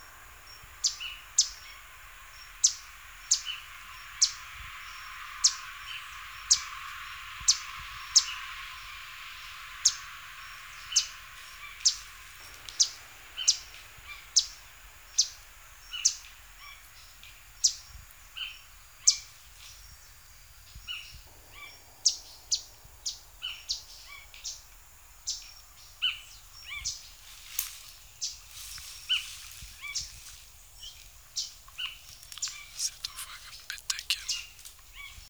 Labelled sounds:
Mangrove Warbler (Setophaga petechia)
- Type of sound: call